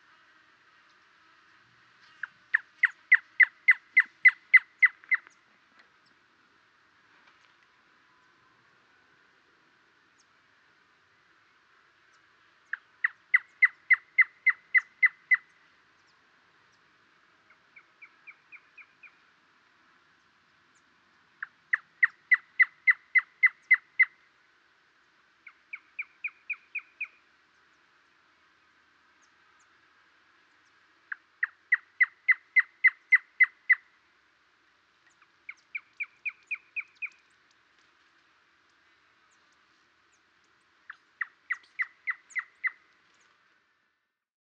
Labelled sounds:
Sandy Gallito (Teledromas fuscus)
- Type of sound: song